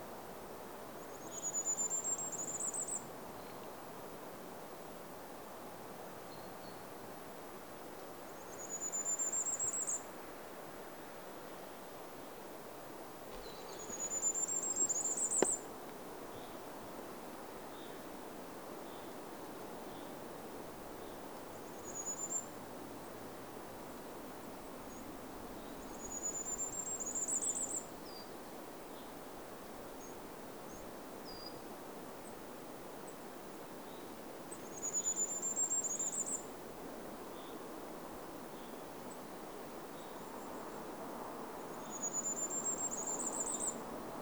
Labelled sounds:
Goldcrest (Regulus regulus)
- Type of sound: song